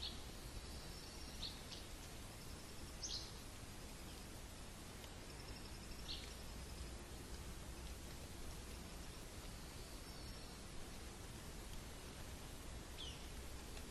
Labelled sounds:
Hammond's Flycatcher (Empidonax hammondii)
- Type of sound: call